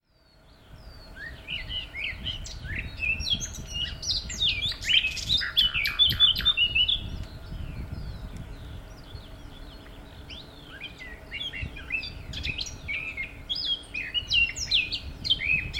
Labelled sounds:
Eurasian Blackcap (Sylvia atricapilla)
- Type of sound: song
- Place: Berlin, Berlin, Germany
- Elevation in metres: 70
- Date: 2008-04-30 00:00